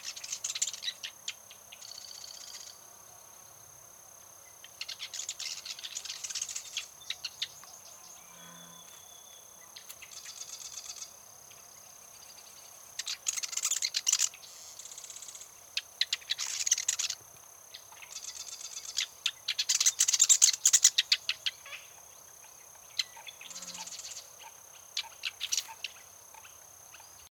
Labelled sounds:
Marsh Wren (Cistothorus palustris)
- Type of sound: subsong